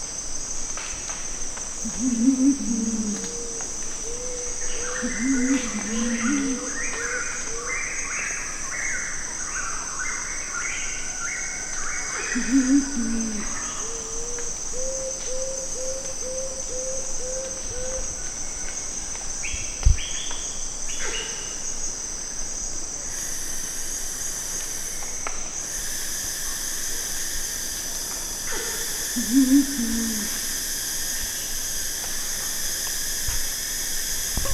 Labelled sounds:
Pinon's Imperial Pigeon (Ducula pinon)
- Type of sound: song